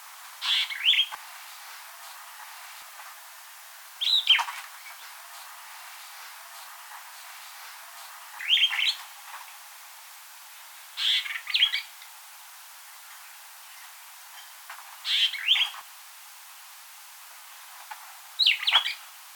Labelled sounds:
Superb Starling (Lamprotornis superbus)
- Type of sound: song
- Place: Serengeti, Mara Region, Tanzania
- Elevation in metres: 1400
- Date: 2018-06-12 05:30
- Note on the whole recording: Recorded at 5h 30, (one hour before dawn) from inside our tent. Maybe a Lamprotornis superbus ... or a Greenbul? Thank you for your opinions. Bernard ID certainty 80%